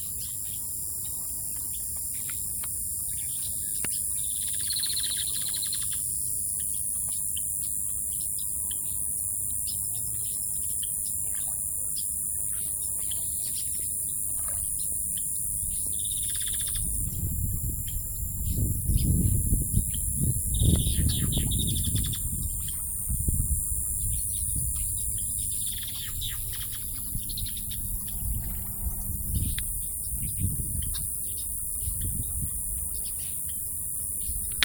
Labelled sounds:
Red-winged Blackbird (Agelaius phoeniceus)